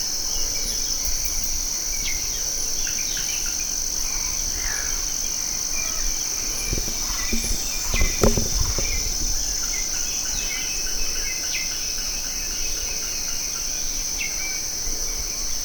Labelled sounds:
Cockerell's Fantail (Rhipidura cockerelli)
- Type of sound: call